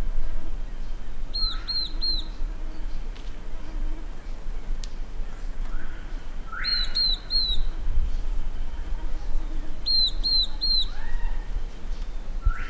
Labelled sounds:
Tumbes Pewee (Contopus punensis)